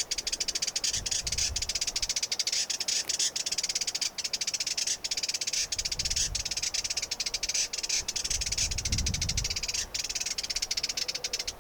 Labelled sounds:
Sardinian Warbler (Curruca melanocephala)
- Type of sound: call